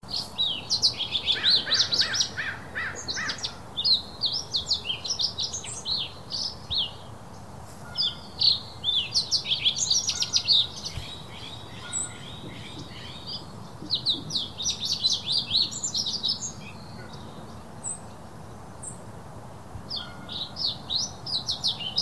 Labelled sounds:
Sooty Fox Sparrow (Passerella unalaschcensis)
- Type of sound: subsong
- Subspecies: sinuosa
- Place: Davis, CA, United States
- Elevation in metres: 20
- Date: 2020-04-08 07:30
- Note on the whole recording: probably sinuosa; warbling warmup song on wintering grounds